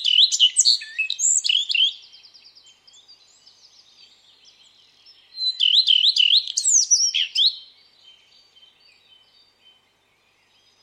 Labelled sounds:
Common Redstart (Phoenicurus phoenicurus)